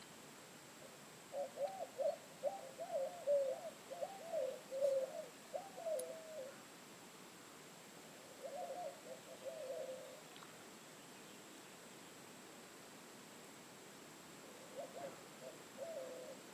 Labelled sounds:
White-winged Dove (Zenaida asiatica)
- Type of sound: song
- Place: Pena Blanca Lake, Santa Cruz County, Arizona, United States
- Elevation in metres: 1170
- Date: 2012-05-10
- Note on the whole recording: At least two countersinging individuals